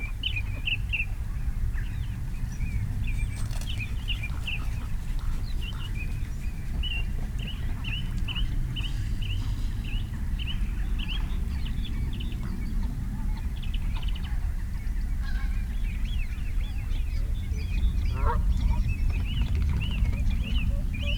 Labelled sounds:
Song Thrush (Turdus philomelos)
- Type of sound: song